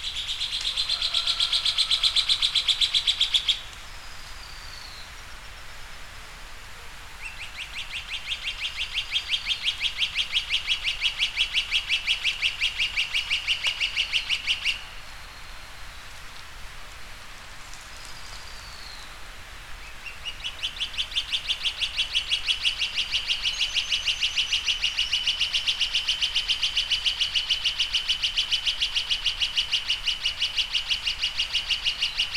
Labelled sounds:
Planalto Woodcreeper (Dendrocolaptes platyrostris)
- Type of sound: song